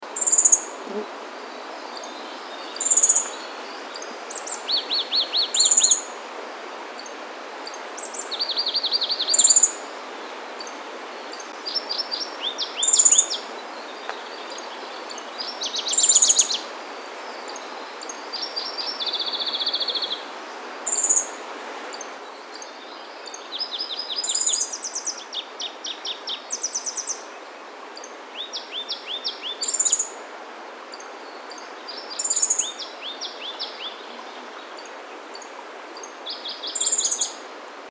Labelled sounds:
Grey-streaked Flycatcher (Muscicapa griseisticta)
- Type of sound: song
- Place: Bishui National Nature Reserve area (2), Heilongjiang, China
- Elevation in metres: 300
- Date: 2012-07-06 08:00
- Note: In tall, natural mixed woodland along the river, singing from a perch at lower-mid canopy level